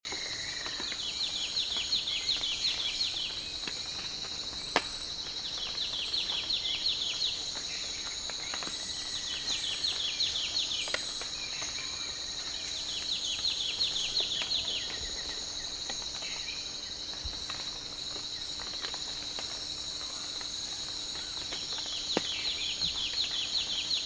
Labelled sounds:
Spot-backed Antbird (Hylophylax naevius)
- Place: PNN Chiribiquete, cunaré- Amú, Colombia
- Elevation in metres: 350
- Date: 2001-01-02